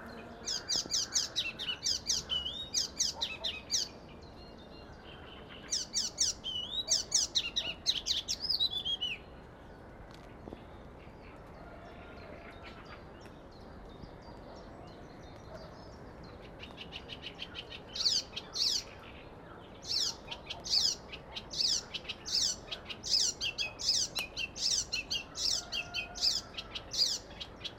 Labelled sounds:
Icterine Warbler (Hippolais icterina)
- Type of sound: song